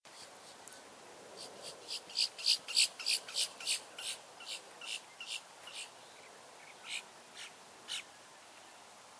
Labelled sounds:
Boat-tailed Grackle (Quiscalus major)
- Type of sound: alarm call, song
- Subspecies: torreyi
- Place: Jamaica Bay Wildlife Refuge, Queens, New York, United States
- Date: 2012-04-15 16:40